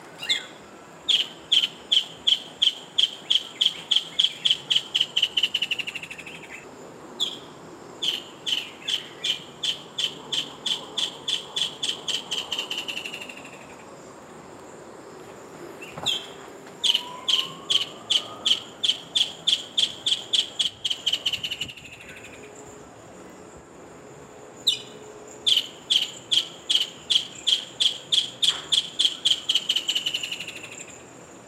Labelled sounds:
Mangrove Kingfisher (Halcyon senegaloides)
- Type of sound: song
- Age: adult
- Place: Cheringoma, Sofala, Mozambique
- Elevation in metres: 280
- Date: 2019-12-14 14:30
- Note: Bird seen and heard calling from a large tree near their nest in a termite nest attached to a tree trunk in mid summer